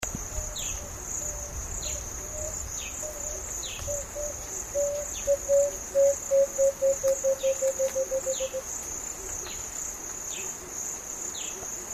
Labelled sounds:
Emerald-spotted Wood Dove (Turtur chalcospilos)
- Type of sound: song
- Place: Tongabezi, near Victoria Falls, Zambia
- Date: 2011-03-26 16:22